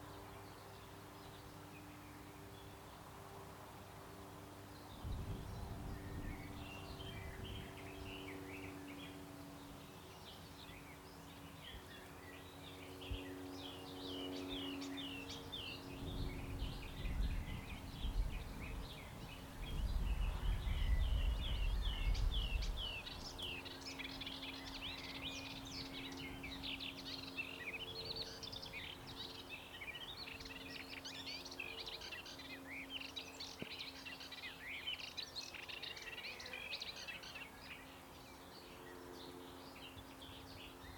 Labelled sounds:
Melodious Warbler (Hippolais polyglotta)
- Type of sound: song